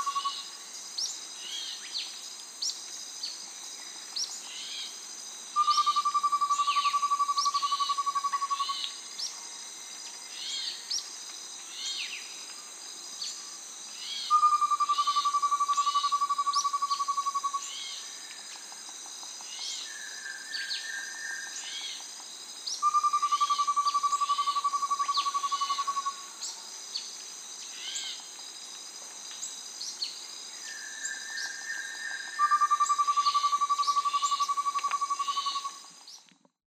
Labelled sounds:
Amazonian Pygmy Owl (Glaucidium hardyi)
- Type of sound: song